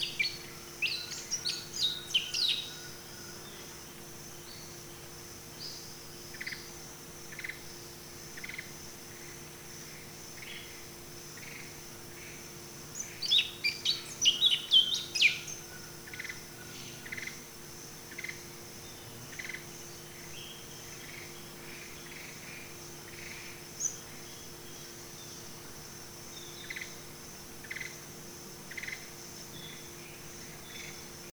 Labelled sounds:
Orange-throated Tanager (Wetmorethraupis sterrhopteron)
- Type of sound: call